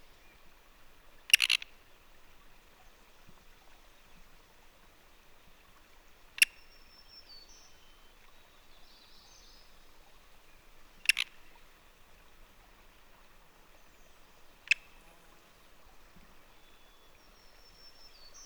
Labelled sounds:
Black-backed Woodpecker (Picoides arcticus)
- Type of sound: call